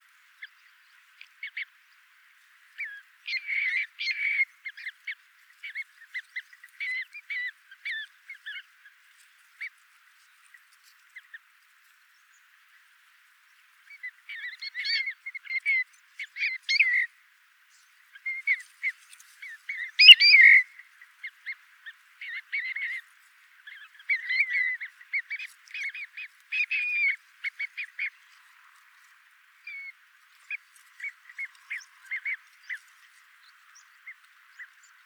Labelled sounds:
European Golden Plover (Pluvialis apricaria)
- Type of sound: call
- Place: Grosseto, Provincia di Grosseto, Toscana, Italy
- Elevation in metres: 0
- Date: 2014-12-01 16:30